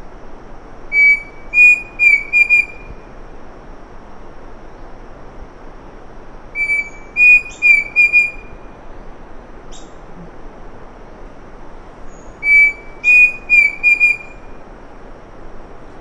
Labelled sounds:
Pavonine Cuckoo (Dromococcyx pavoninus)
- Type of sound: song